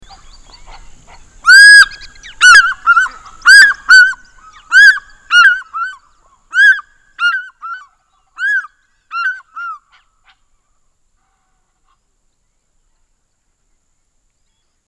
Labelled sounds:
African Fish Eagle (Haliaeetus vocifer)
- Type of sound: call
- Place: Lake Manyara National Park, road loop to lake, Babati, Arusha, Tanzania
- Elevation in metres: 950
- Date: 2017-11-01 08:21